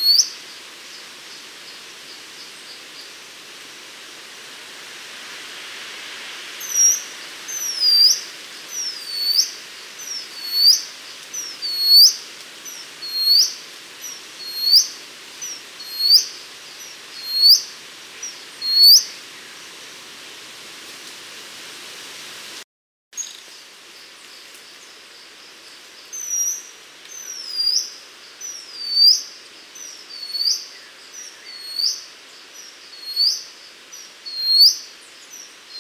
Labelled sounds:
Brazilian Laniisoma (Laniisoma elegans)
- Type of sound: song